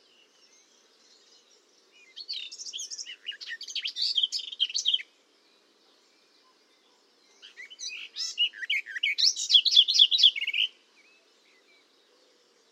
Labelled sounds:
Garden Warbler (Sylvia borin)
- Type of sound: song